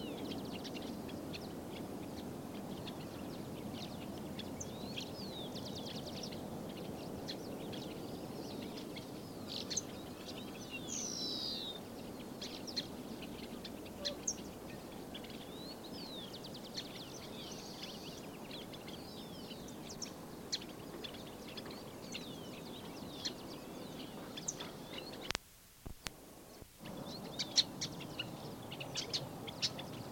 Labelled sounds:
Yellow-hooded Blackbird (Chrysomus icterocephalus)